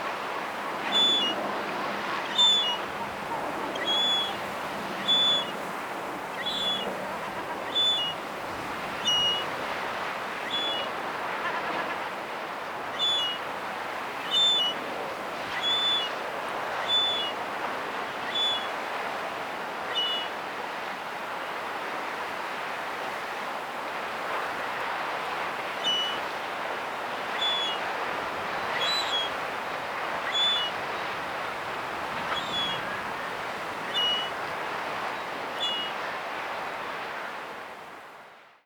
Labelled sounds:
Yellow-legged Gull (Larus michahellis)